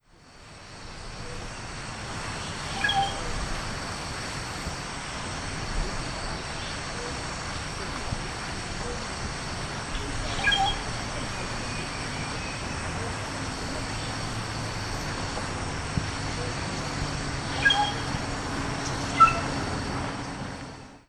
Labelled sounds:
Malayan Black Magpie (Platysmurus leucopterus)
- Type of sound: song
- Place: Hutan Lipur Ampang (Taman Rimba Ampang), Malaysia
- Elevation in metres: 130
- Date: 2016-01-07 09:30